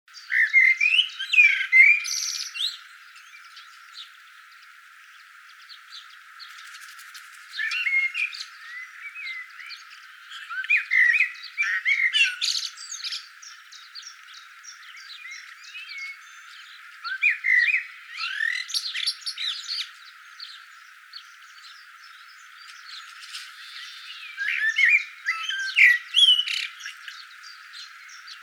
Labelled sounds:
Common Blackbird (Turdus merula)
- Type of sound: song
- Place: Gedser, Danmarksgade, Denmark
- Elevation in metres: 8
- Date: 2017-05-10 17:00
- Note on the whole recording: Filtering option 'high pass' used in Audacity. In addition, a volume increase applied. Passer species in background